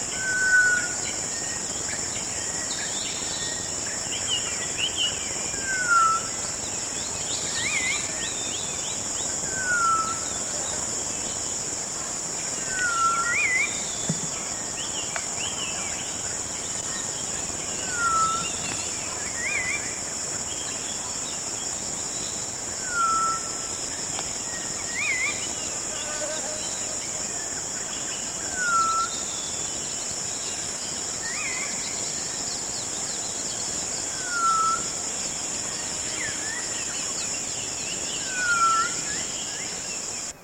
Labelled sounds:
Dark-throated Oriole (Oriolus xanthonotus)
- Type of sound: song